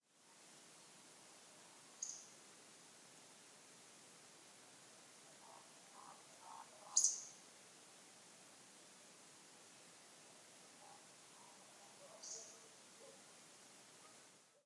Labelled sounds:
Eurasian Woodcock (Scolopax rusticola)
- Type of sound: flight call, song, wing beats
- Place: Gmina Urszulin (near Wólka Wytycka), Włodawa County, Lublin Voivodeship, Poland
- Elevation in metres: 170
- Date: 2024-03-21 19:45